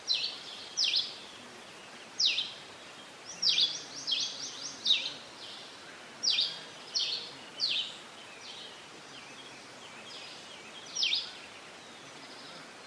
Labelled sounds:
Chivi Vireo (Vireo chivi)
- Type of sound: song